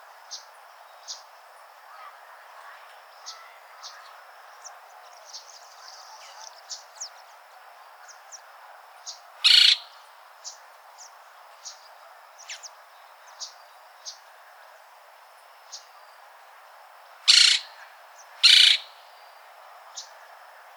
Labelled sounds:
Red-crowned Woodpecker (Melanerpes rubricapillus)